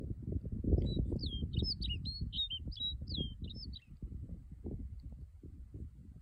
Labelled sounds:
Snow Bunting (Plectrophenax nivalis)
- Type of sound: song
- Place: Cairn Gorm Mountain, Highland Council, Scotland, United Kingdom
- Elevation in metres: 800
- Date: 2022-06-06 14:17